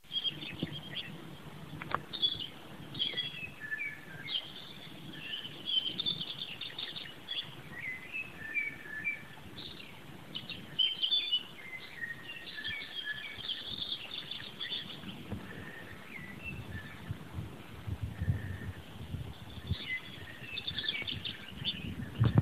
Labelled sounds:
Common Blackbird (Turdus merula)
- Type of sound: song
- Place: Lajoux, Jura, Franche-Comté, forêt du massacre, France
- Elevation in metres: 1400
- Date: 2015-05-13 10:35